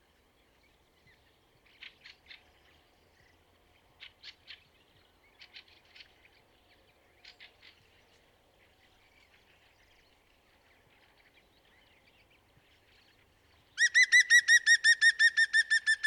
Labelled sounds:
European Green Woodpecker (Picus viridis)
- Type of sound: song